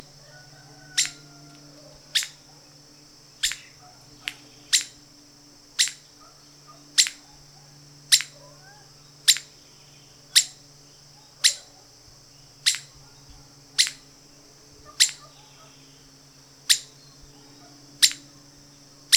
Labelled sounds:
Streaked Flycatcher (Myiodynastes maculatus)
- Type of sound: call
- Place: Capela do Alto, São Paulo, Brazil
- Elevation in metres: 550
- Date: 2019-09-08 18:30